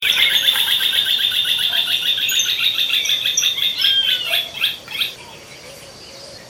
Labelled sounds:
Planalto Woodcreeper (Dendrocolaptes platyrostris)
- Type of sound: call
- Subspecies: intermedius
- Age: adult
- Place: Reserva do Setor Sítio de Recreio Caraíbas-Goiânia, Goiás, Brazil
- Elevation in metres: 750
- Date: 2022-04-01 6:29